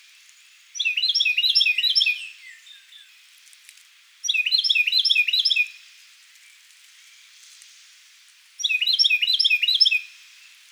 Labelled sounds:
Carolina Wren (Thryothorus ludovicianus)
- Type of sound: song
- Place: Springfield, Greene County, Missouri, United States
- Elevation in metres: 400
- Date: 2015-04-16 15:48
- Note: A Carolina Wren singing in a wet, wooded area in a residential neighborhood on the east side of Springfield, Missouri. Another individual, perhaps the bird's mate, was keeping close company